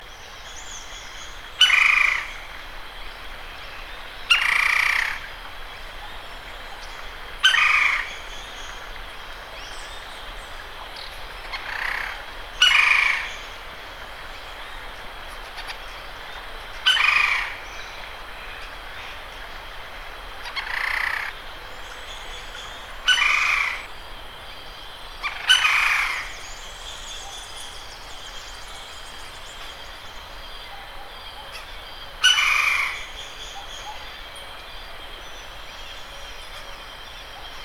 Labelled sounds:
Lineated Woodpecker (Dryocopus lineatus)
- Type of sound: call
- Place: La Azulita road, Merida, Venezuela
- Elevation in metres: 1200
- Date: 1995-02-26 07:00
- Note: ID certainty 100%. (Archiv. tape 15 side A track 36 seq. A)